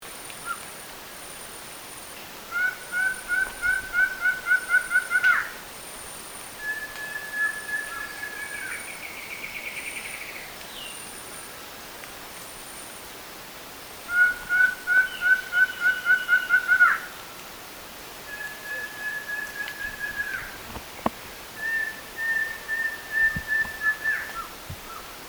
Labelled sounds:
Plain-winged Antshrike (Thamnophilus schistaceus)
- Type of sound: song
- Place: Cristalino Jungle Lodge-Francisco Trail, Alta Floresta, State of Mato Grosso, Brazil
- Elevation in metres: 260
- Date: 2018-11-07 11:00
- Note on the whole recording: At least 4 individuals (possibly 2 pairs) singing back and forth. Closest bird about 25ft away in terra firme forest